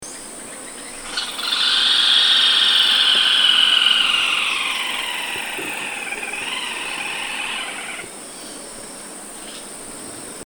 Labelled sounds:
Rufous-sided Crake (Laterallus melanophaius)
- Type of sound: canto
- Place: Parque das Trilhas, Guaramiranga-CE, Ceará, Brazil
- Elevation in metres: 880
- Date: 2016-06-20 15:05